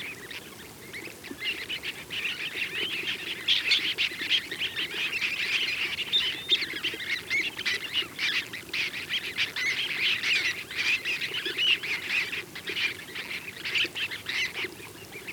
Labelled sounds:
Dunlin (Calidris alpina)
- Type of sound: call